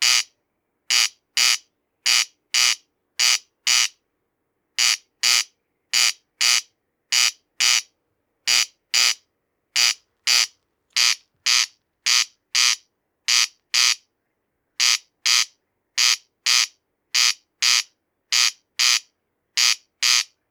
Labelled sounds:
Corn Crake (Crex crex)
- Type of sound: song